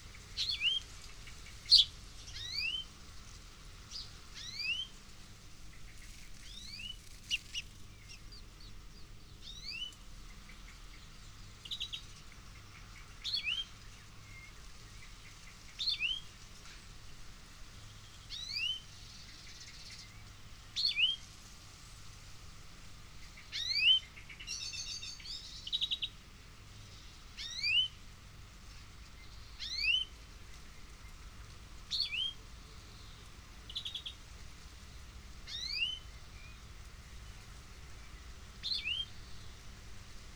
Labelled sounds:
European Greenfinch (Chloris chloris)
- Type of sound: call